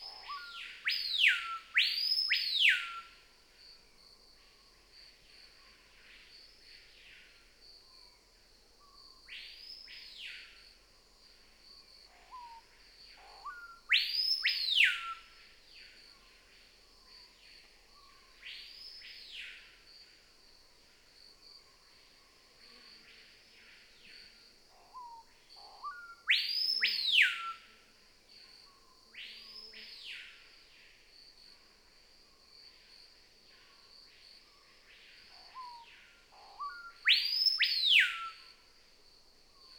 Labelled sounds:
Screaming Piha (Lipaugus vociferans)
- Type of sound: song